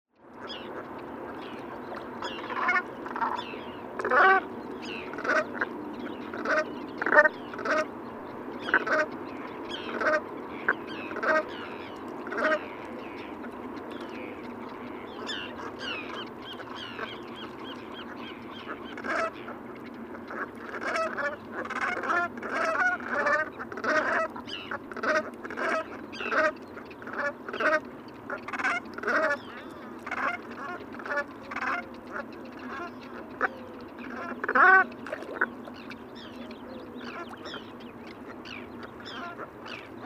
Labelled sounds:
Brant Goose (Branta bernicla)
- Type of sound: call
- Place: San Diego River mouth by Robb Field, San Diego, California, United States
- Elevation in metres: 0
- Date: 2015-04-11 08:42
- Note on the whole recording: dozen at close range in river channel